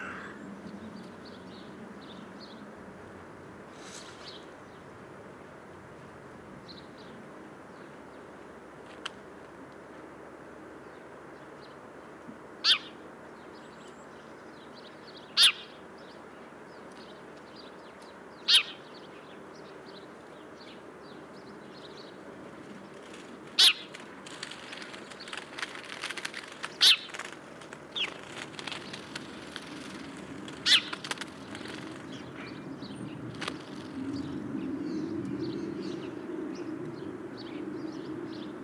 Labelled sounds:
House Sparrow (Passer domesticus)
- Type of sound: call